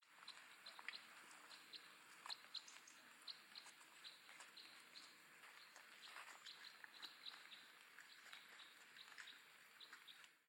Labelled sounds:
Red Crossbill (Loxia curvirostra)
- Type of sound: call
- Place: L'Abbaye, Jura-Nord vaudois District, Vaud, Switzerland
- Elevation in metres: 1600
- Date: 2014-09-06 08:00